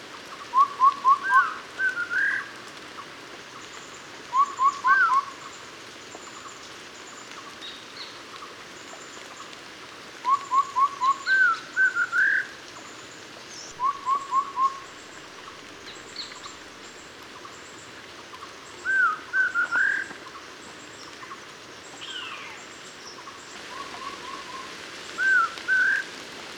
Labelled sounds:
White-browed Scimitar Babbler (Pomatorhinus schisticeps)
- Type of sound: song